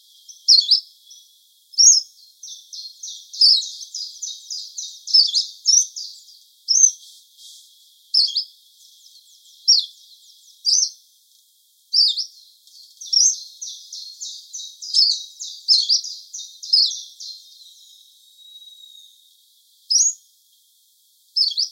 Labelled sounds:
Hume's Leaf Warbler (Phylloscopus humei)
- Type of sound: call